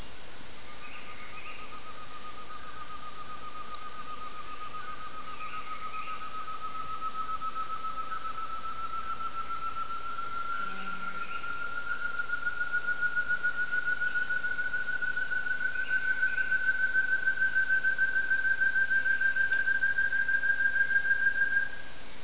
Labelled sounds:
Cryptic Antthrush (Chamaeza meruloides)
- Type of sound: song
- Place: PETP Jacarandá, Teresópolis, State of Rio de Janeiro, Brazil
- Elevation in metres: 1100
- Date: 2014-11-30 09:30